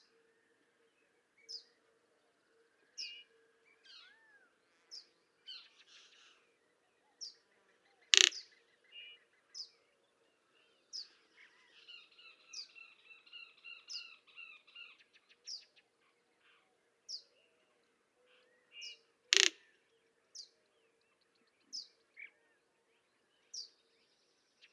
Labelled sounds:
Greater Roadrunner (Geococcyx californianus)
- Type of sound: bill rattle